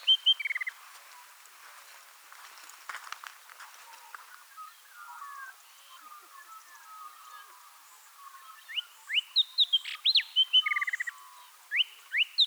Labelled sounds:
Rufous Fieldwren (Calamanthus campestris)
- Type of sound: song